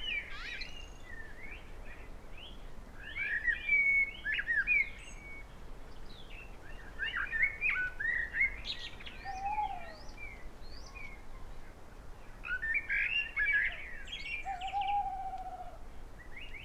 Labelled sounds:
Common Blackbird (Turdus merula)
- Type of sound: song